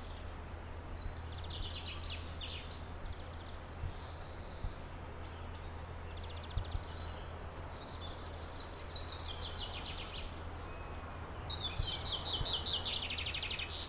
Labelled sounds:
Common Chaffinch (Fringilla coelebs)